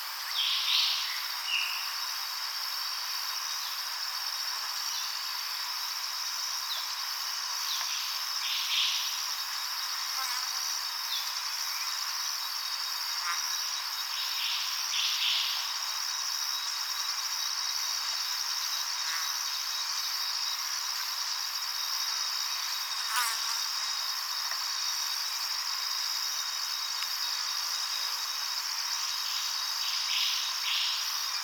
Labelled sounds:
Evergreen Forest Warbler (Bradypterus lopezi)
- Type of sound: song
- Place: Vikongwa camp and general area, Ndundulu, Udzungwa Mts, Tanzania
- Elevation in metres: 1385
- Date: 2018-11-02 09:26